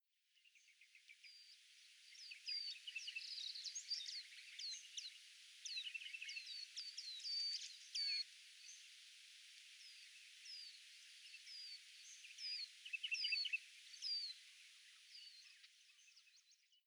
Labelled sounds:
Abyssinian White-eye (Zosterops abyssinicus)
- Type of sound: call
- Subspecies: arabs
- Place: Oman, Dhofar
- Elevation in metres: 50
- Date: 2019-02-23 07:23